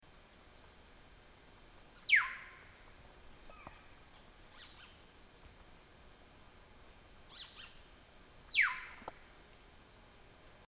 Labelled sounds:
Black-hooded Oriole (Oriolus xanthornus)
- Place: Sangkrous Preychheu Community Forest, Cambodia
- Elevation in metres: 60
- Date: 2010-11-13 10:00